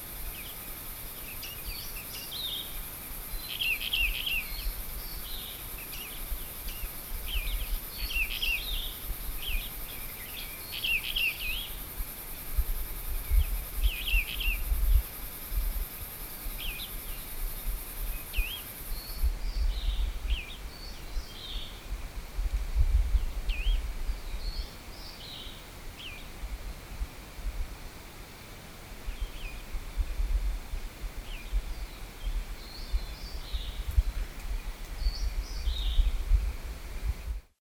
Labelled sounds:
Brown Bullfinch (Pyrrhula nipalensis)
- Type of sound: call